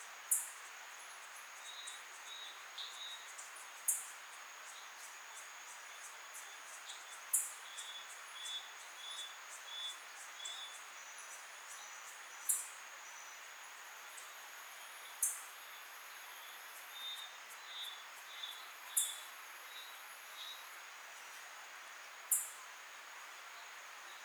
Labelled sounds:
Orange-billed Sparrow (Arremon aurantiirostris)